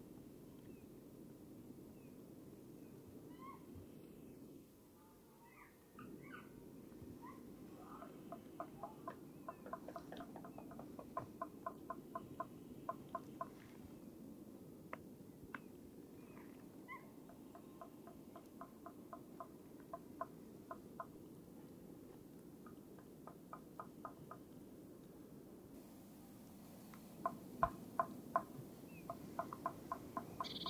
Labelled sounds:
Black Woodpecker (Dryocopus martius)